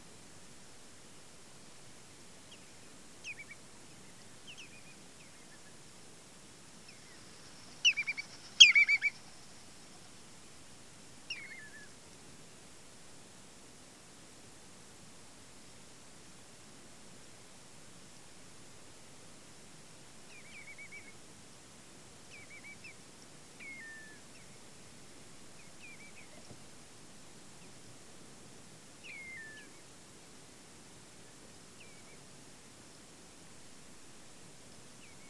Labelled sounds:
Common Redshank (Tringa totanus)
- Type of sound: nocturnal flight call
- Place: Ballycotton, County Cork, Ireland
- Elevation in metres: 0
- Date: 2022-08-21 02:00